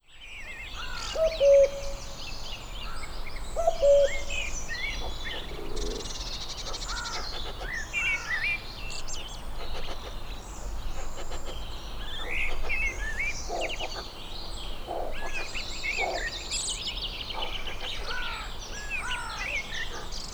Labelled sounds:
Common Cuckoo (Cuculus canorus)
- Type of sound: call, song
- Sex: male
- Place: Tierra de Tábara (near Tábara), Zamora, Castile and León, Spain
- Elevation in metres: 750
- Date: 2023-03-21 07:30